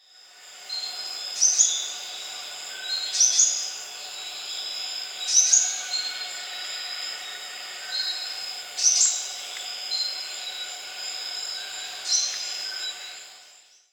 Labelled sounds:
Yellow-breasted Flowerpecker (Prionochilus maculatus)
- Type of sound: call
- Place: Kubah National Park, near Kuching, Sarawak, Malaysia
- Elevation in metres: 300
- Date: 2011-11-03 17:30